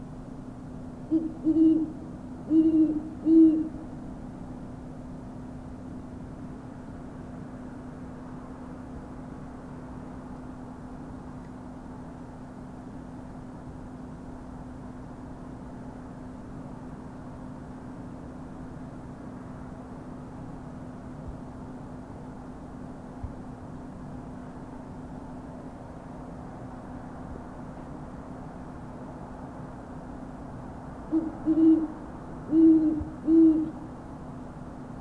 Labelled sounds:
Great Horned Owl (Bubo virginianus)
- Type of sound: song
- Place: Boulder, Colorado, United States
- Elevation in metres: 1700
- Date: 2007-03-16